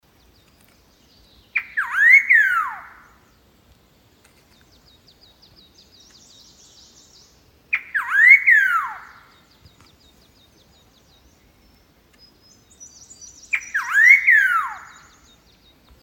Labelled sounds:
Great Parrotbill (Conostoma aemodium)
- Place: Dotanang, Thimphu, Bhutan
- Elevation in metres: 2500
- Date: 2021-02-21 07:00